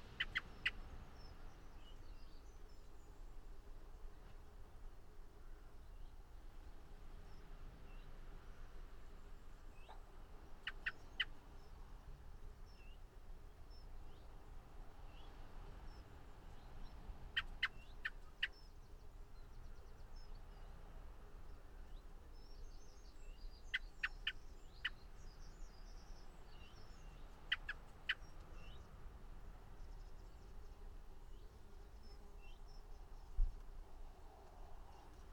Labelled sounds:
Common Blackbird (Turdus merula)
- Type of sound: call